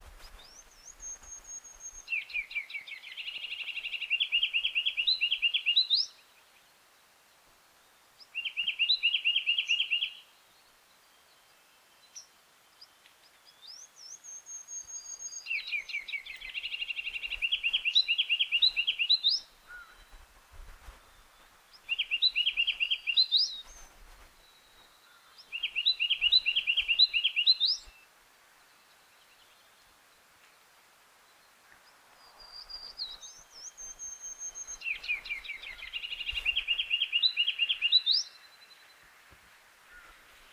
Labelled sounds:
Ruby-crowned Kinglet (Corthylio calendula)
- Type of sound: song
- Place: Cape Forchu, Canada
- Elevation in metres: 20
- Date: 2016-05-13 8:30